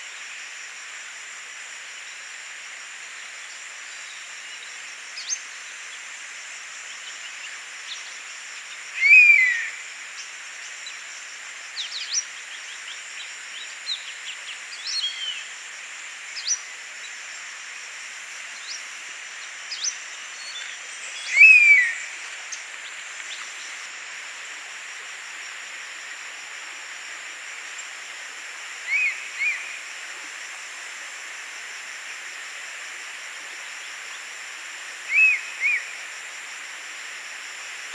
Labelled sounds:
Crested Serpent Eagle (Spilornis cheela)
- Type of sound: call